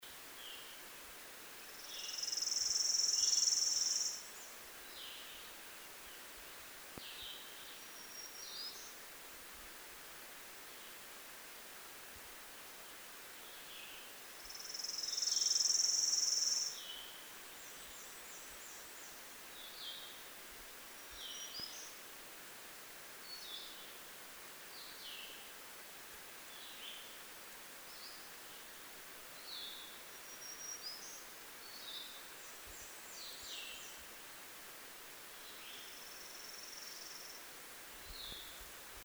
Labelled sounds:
Worm-eating Warbler (Helmitheros vermivorum)
- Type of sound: song
- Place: pull-off along Cherohala Skyway, Cherokee National Forest, Tennessee, United States
- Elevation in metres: 488
- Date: 2011-04-17 8:45